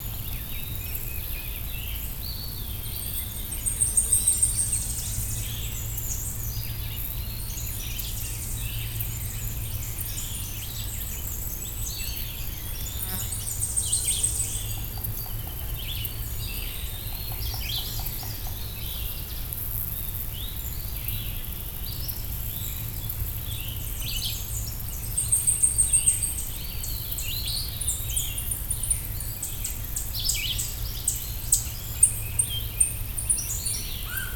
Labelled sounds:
Tennessee Warbler (Leiothlypis peregrina)
- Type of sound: call, song
- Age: adult
- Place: Upperville, Fauquier County, Virginia, United States
- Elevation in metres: 150
- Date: 2023-05-13 10:01